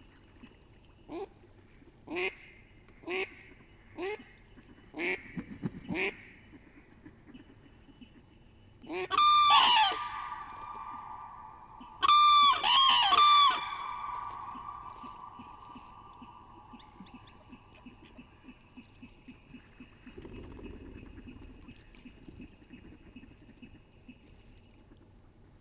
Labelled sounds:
Common Crane (Grus grus)
- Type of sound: song